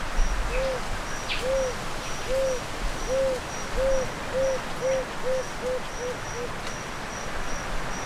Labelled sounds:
White-bibbed Fruit Dove (Ptilinopus rivoli)
- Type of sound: song
- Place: Butchart Island, Engineer Group, Milne Bay Province, Papua New Guinea
- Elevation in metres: 15
- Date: 2009-10-09